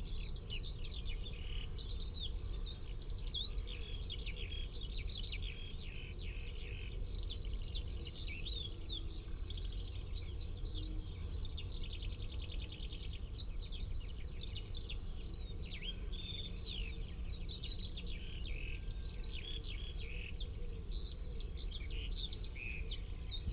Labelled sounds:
Eurasian Skylark (Alauda arvensis)
- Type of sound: song